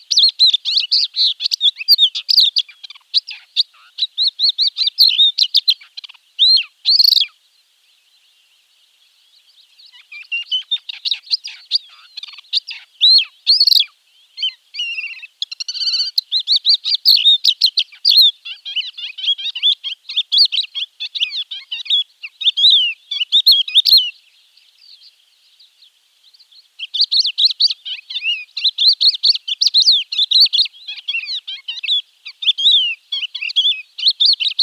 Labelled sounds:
Thekla's Lark (Galerida theklae)